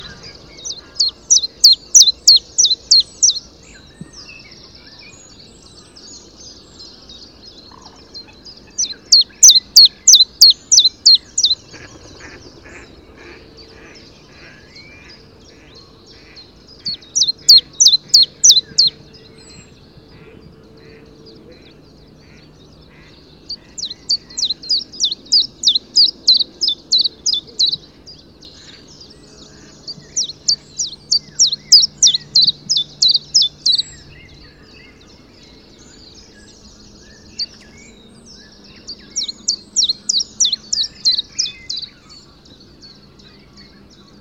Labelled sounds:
Common Chiffchaff (Phylloscopus collybita)
- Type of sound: song
- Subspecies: collybita
- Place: Lexmond, Vijfheerenlanden, Utrecht, Netherlands
- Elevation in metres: 0
- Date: 2022-03-27 09:34